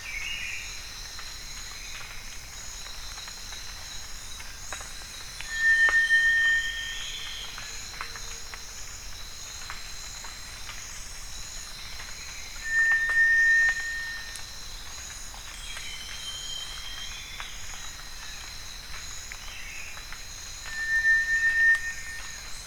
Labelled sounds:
Cinereous Tinamou (Crypturellus cinereus)
- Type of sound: ID certainty 100%. (Archiv. tape 353 side B track 43 seq. A)